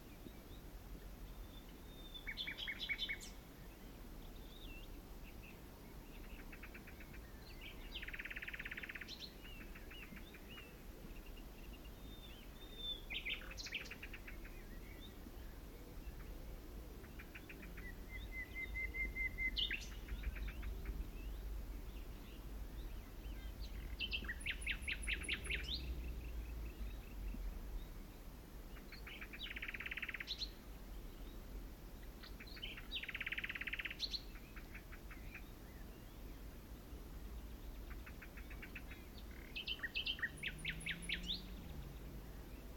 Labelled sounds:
Common Nightingale (Luscinia megarhynchos)
- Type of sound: song